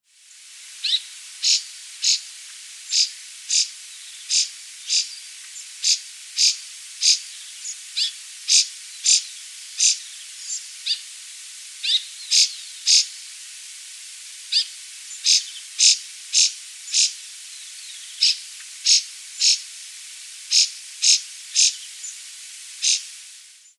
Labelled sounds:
Austral Thrush (Turdus falcklandii)
- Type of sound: song
- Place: Paso Icalma, Alumine, Neuquen, Argentina
- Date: 2005-01-21